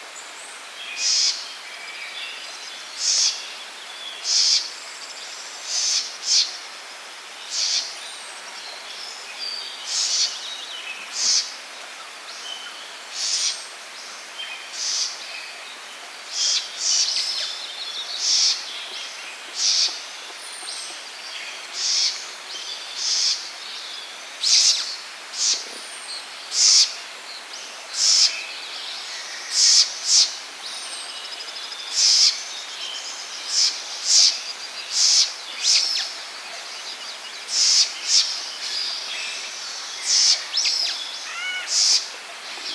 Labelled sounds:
House Wren (Troglodytes aedon)
- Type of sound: call
- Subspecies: cahooni
- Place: Km 260 on Hwy 16 to Yecora, Sonora, Mexico
- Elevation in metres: 1700
- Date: 2015-08-15 08:20